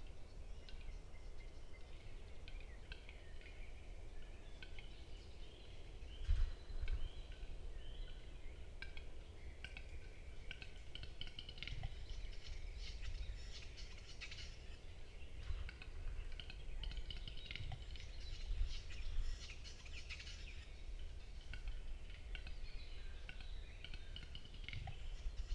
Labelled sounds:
Western Capercaillie (Tetrao urogallus)
- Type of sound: song